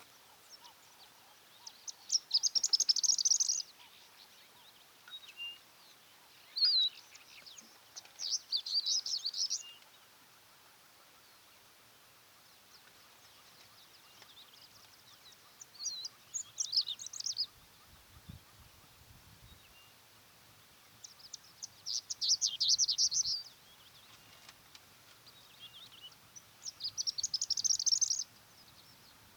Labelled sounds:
Foxy Lark (Calendulauda alopex)
- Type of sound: song
- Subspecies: intercedens
- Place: Samburu National Reserve, Samburu County, Kenya
- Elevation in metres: 950
- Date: 2016-02-04 08:00
- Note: Natural vocalizations Recorded using Nokia Lumia 635 with Audio Recorder HiFi app; edited with Audacity: high-pass filter and volume amplification Photo available